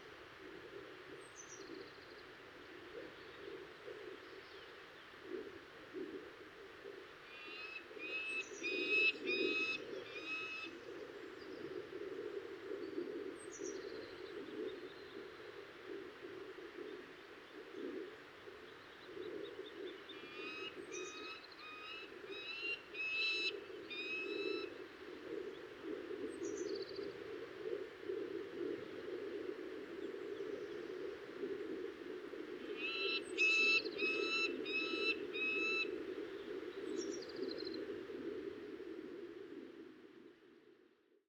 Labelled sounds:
Peregrine Falcon (Falco peregrinus)
- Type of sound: call